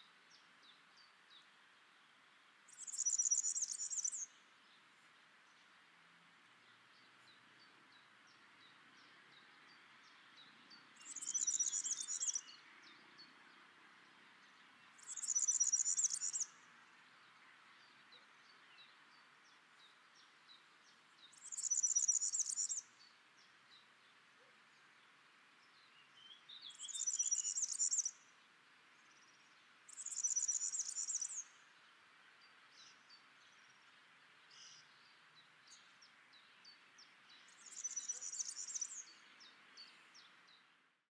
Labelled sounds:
European Serin (Serinus serinus)
- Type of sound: song